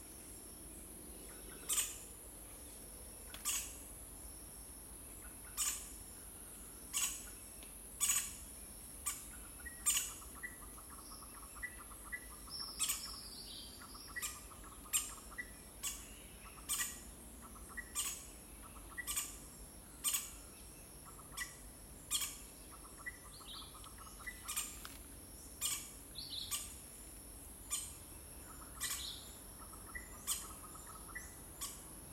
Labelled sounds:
Crimson-crested Woodpecker (Campephilus melanoleucos)
- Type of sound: call
- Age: adult
- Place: Gunn Hill, Panama
- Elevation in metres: 70
- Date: 2021-05-19 08:30
- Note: Three individuals together. Juvenile, male and female. Not sure if this was coming from the male or female